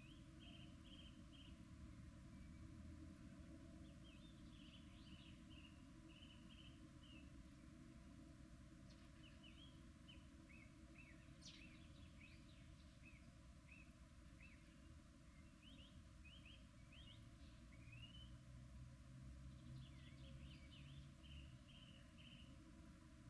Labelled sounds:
Song Thrush (Turdus philomelos)
- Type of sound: song